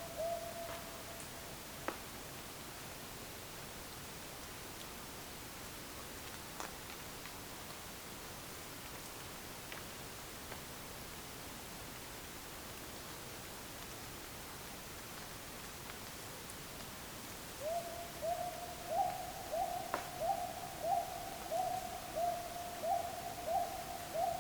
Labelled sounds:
Northern Boobook (Ninox japonica)
- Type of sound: song